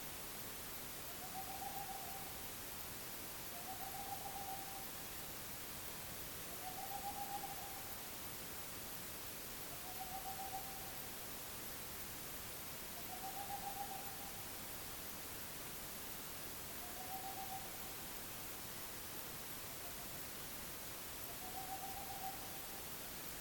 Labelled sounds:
Boreal Owl (Aegolius funereus)